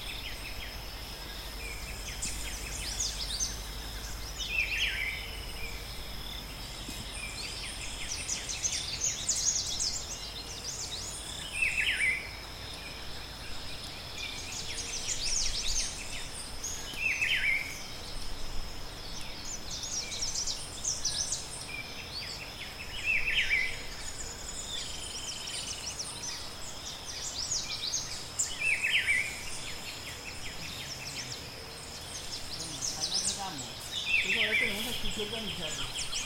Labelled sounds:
Rufous-browed Peppershrike (Cyclarhis gujanensis)
- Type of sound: song